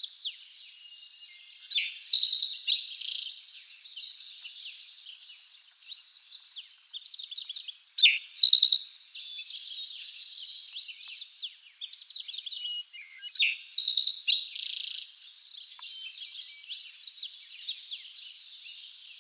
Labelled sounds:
Spotted Towhee (Pipilo maculatus)
- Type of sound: dawn song